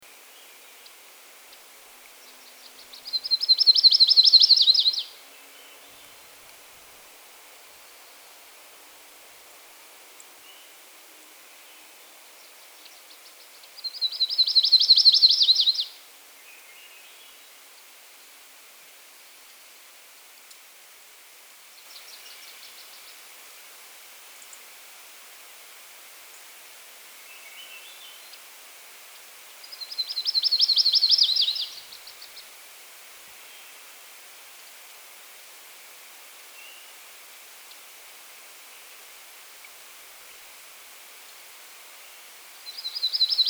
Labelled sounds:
Myrtle Warbler (Setophaga coronata)
- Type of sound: song
- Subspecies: hooveri
- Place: Denali Wilderness Within Denali National Park, Denali, Alaska (approx location), United States
- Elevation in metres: 600
- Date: 2015-05-29 13:11
- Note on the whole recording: Different bird to XC353591 and XC353593 but same as XC353594